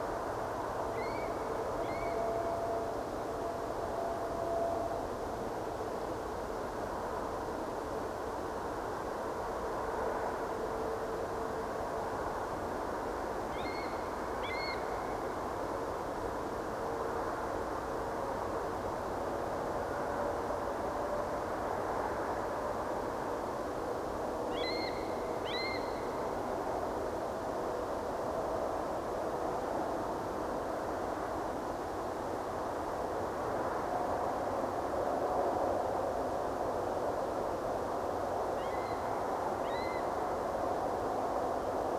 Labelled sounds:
Little Grebe (Tachybaptus ruficollis)
- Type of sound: nocturnal flight call
- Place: Forêt de Sénart (near Montgeron), Essonne, Île-de-France, France
- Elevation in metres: 90
- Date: 2021-04-12 02:23
- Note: Le "Ouiiit". 8 cris. 1 individu en vol nocturne